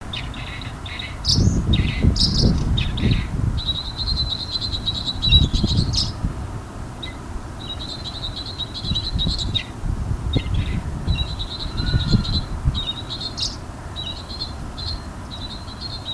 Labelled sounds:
Bluethroat (Luscinia svecica)
- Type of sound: song
- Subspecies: svecica
- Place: Shetland Islands, Scotland, United Kingdom
- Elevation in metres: 20
- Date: 2018-05-12 20:30